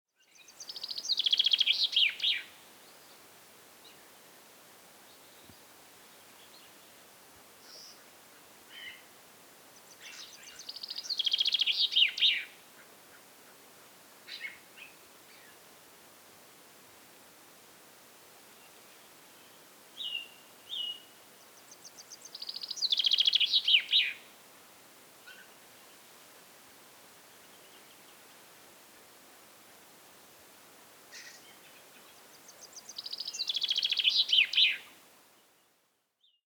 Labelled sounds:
Common Chaffinch (Fringilla coelebs)
- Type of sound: song
- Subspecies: transcaspia
- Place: Khakestar, Razavi Khorasan Province, Iran
- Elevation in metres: 1800
- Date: 2022-05-02 12:00